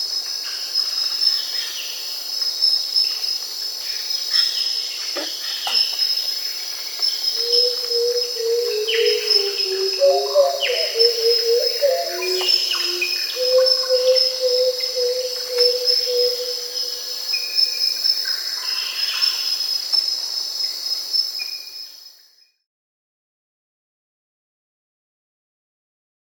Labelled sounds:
Bay Coucal (Centropus celebensis)
- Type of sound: call